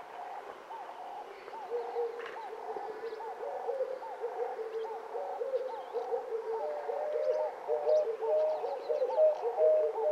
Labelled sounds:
Emerald-spotted Wood Dove (Turtur chalcospilos)
- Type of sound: song